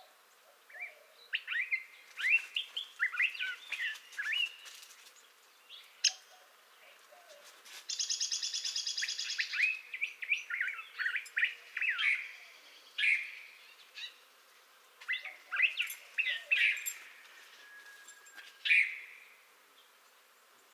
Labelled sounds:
Curve-billed Thrasher (Toxostoma curvirostre)